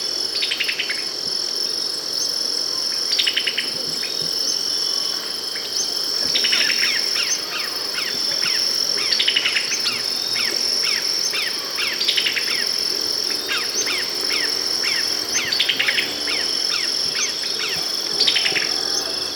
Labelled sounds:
Summer Tanager (Piranga rubra)
- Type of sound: song
- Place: Plataforma, San Martin, Peru
- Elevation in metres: 1600
- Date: 2022-11-09 16:30